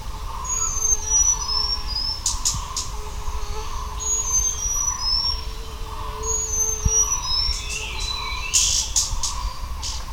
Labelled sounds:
Rufous-browed Flycatcher (Anthipes solitaris)
- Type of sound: song